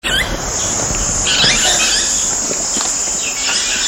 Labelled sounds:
Ornate Lorikeet (Saudareos ornatus)
- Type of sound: call
- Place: Dumoga Bone National Park, Sulawesi, Indonesia
- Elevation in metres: 1300
- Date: 1989-07-20 09:30